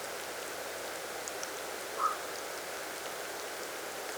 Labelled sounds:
Black-crowned Night Heron (Nycticorax nycticorax)
- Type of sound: nocturnal flight call
- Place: Chassey, Côte-d'Or, Bourgogne-Franche-Comté, France
- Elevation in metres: 320
- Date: 2023-03-16 00:46